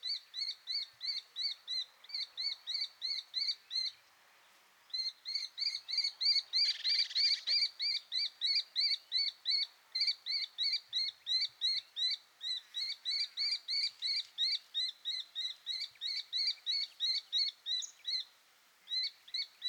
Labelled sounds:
Common Kestrel (Falco tinnunculus)
- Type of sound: call